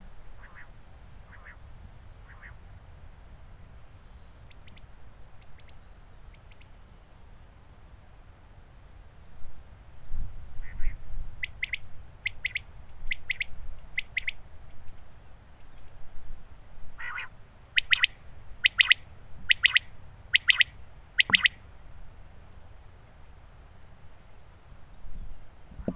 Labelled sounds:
Common Quail (Coturnix coturnix)
- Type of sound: song
- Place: Serra de Santiago, Praia da Vitória, Azores, Portugal
- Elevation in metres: 60
- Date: 2023-07-16 18:27